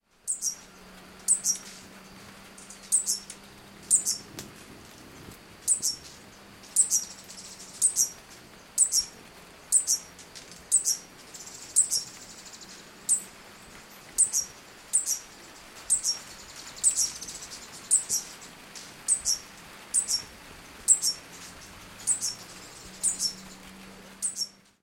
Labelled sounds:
Lesser Violetear (Colibri cyanotus)
- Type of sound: song
- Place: Paz de las Aves, Pichincha, Ecuador
- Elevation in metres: 1800
- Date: 2016-07-20 14:00
- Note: Bird perched and singing continually without moving